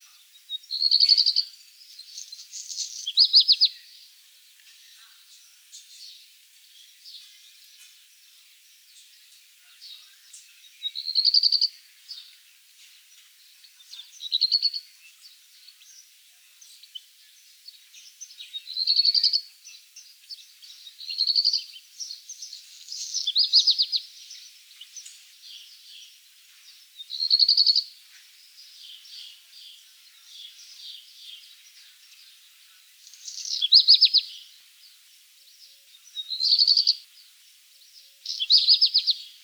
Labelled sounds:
Black Redstart (Phoenicurus ochruros)
- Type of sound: song
- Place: Torniella, Grosseto, Italy
- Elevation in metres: 440
- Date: 2007-05-13 10:00